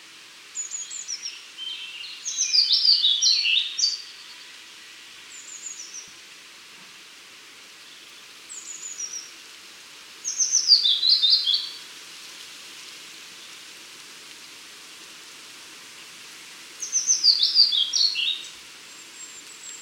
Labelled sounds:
European Pied Flycatcher (Ficedula hypoleuca)